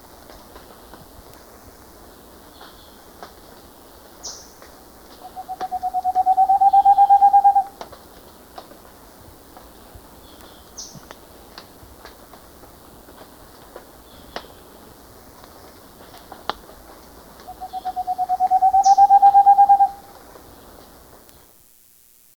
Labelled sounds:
Moustached Antpitta (Grallaria alleni)
- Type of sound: song